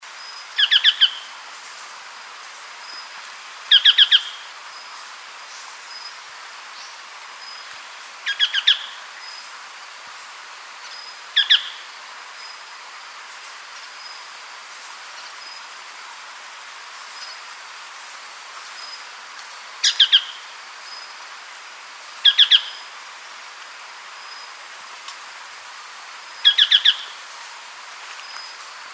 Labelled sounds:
Mouse-colored Tapaculo (Scytalopus speluncae)
- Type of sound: call
- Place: Parque Estadual Intervales, SP, Brazil
- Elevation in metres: 850
- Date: 2005-05-19 04:30